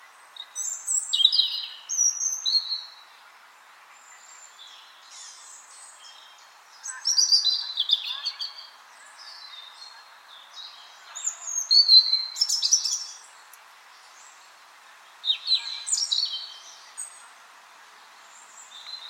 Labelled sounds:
European Robin (Erithacus rubecula)
- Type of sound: song
- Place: Dommeilplantsoen, near Genneper Parken, Eindhoven, Noord-Brabant, Netherlands
- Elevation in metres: 20
- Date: 2021-09-24 10:18